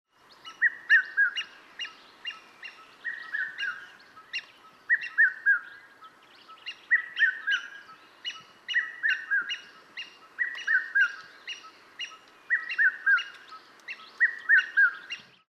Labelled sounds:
Red-chested Cuckoo (Cuculus solitarius)
- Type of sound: song
- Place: Mkhuze Game Reserve, Kwazulu-Natal, South Africa
- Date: 2014-11-03 12:00